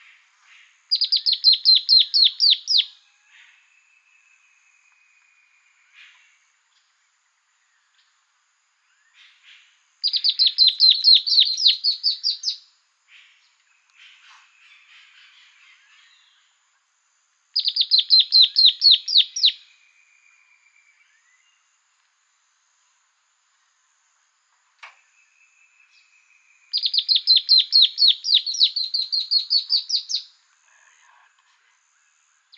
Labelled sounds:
Black-throated Antbird (Myrmophylax atrothorax)
- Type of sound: song
- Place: R’o Yanayacu area near Muyuna lodge, Loreto, Peru
- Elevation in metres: 90
- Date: 2015-05-26 10:00